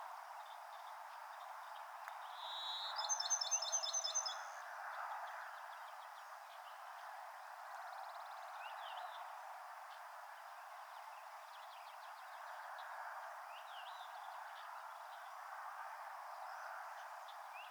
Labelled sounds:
Bachman's Sparrow (Peucaea aestivalis)
- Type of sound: song
- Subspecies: aestivalis
- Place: Hal Scott Preserve, Orlando, Orange County, Florida, United States
- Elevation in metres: 20
- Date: 2016-04-15 07:08
- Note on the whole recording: Perched low on branches of shrub in fire-dominated pine/scrub landscape. Extensive saw palmettos on ground, but more open where bird was singing than in other areas of park